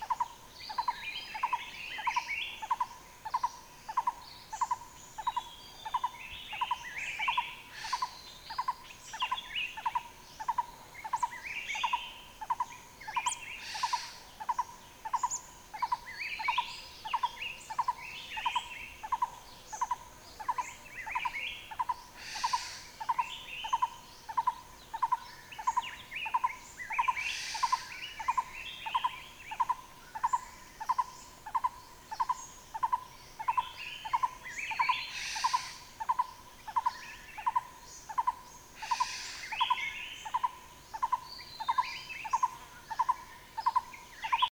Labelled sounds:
Green-eared Barbet (Psilopogon faiostrictus)
- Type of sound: song